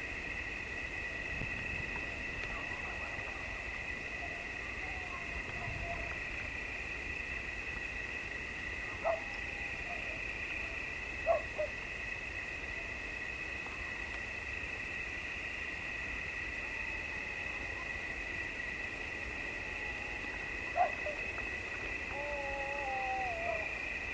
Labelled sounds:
Fea's Petrel (Pterodroma feae)